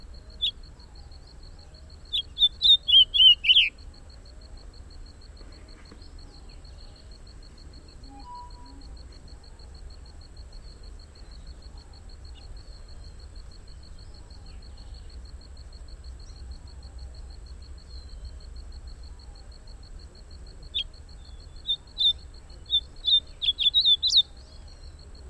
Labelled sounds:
House Finch (Haemorhous mexicanus)
- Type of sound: song
- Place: Presa de los carros, Cayehuacán, Axochiapan, Morelos, Mexico
- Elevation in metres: 1100
- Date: 2016-07-14 10:00